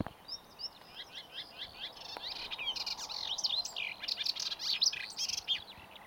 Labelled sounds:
Melodious Warbler (Hippolais polyglotta)
- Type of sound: song
- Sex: male
- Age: adult
- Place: Coole, Marne, Grand Est, France
- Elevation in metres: 160
- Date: 2019-04-23 09:30